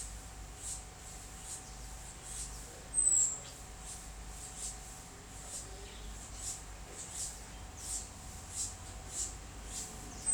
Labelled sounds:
Compact Weaver (Ploceus superciliosus)